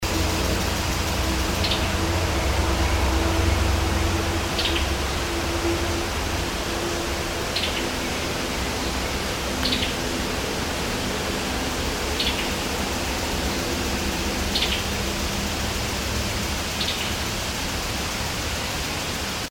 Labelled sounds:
Summer Tanager (Piranga rubra)
- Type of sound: song
- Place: Gachala, Cundinamarca, Colombia
- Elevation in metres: 1600
- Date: 2013-03-12 06:30